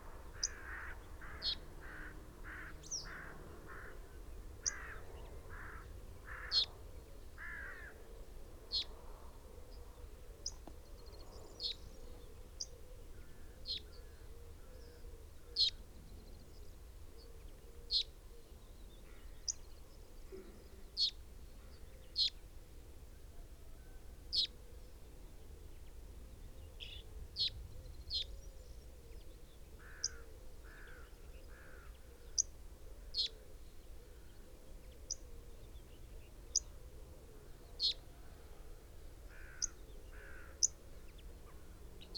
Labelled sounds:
Corn Bunting (Emberiza calandra)
- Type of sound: call